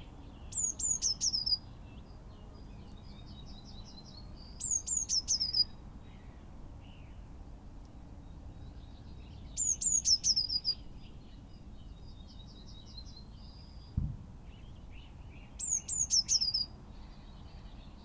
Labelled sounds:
Eurasian Blue Tit (Cyanistes caeruleus)
- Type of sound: call